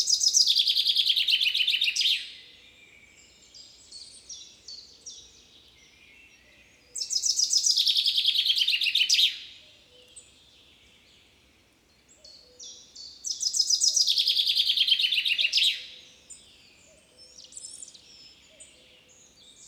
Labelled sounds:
Common Chaffinch (Fringilla coelebs)
- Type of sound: song